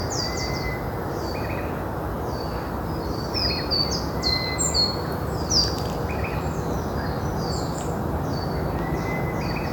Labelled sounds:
Fan-tailed Cuckoo (Cacomantis flabelliformis)
- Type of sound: call
- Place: Nudgee Beach, Brisbane City, Queensland, Australia
- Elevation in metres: 0
- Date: 2020-07-03 12:34
- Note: plaintive high-pitched, slow whistle (sounded three times in recording); similar to call in XC37369